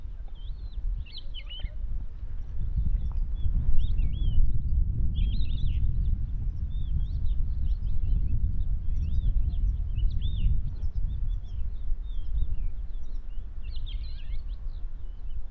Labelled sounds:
Maghreb Lark (Galerida macrorhyncha)
- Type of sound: song
- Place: Aït Ben Haddou, Province de Ouarzazate, Drâa-Tafilalet, Morocco
- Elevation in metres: 1300
- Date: 2019-03-24 10:00